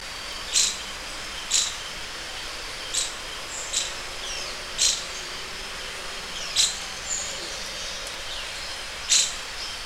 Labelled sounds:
White-browed Antbird (Myrmoborus leucophrys)
- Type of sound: call
- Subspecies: erythrophrys
- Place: Obra la Toma, Tachira, Venezuela
- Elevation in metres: 1100
- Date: 2000-08-02 10:00
- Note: ID certainty 100%. (Archiv. tape 115 side A track 15 seq. A)